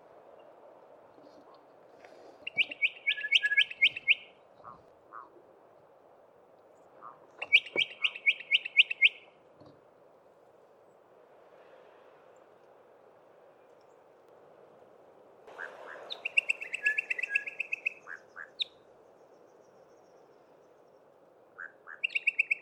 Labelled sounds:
Bokmakierie (Telophorus zeylonus)